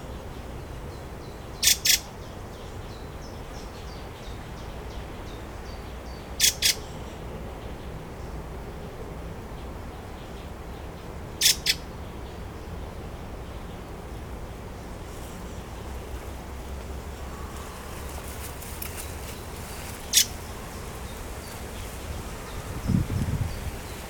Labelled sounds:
Redwing (Turdus iliacus)
- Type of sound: begging call